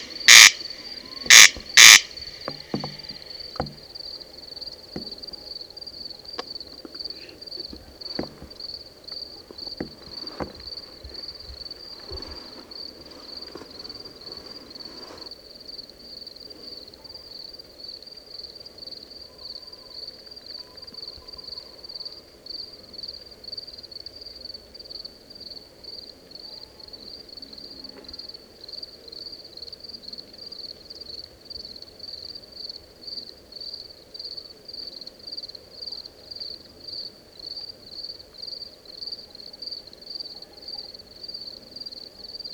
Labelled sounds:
Corn Crake (Crex crex)
- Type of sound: song